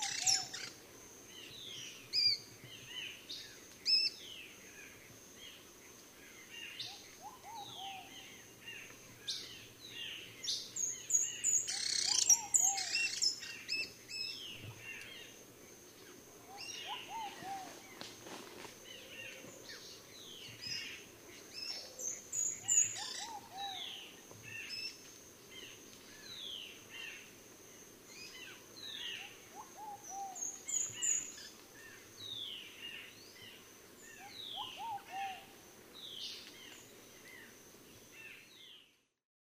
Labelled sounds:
Speckled Spinetail (Cranioleuca gutturata)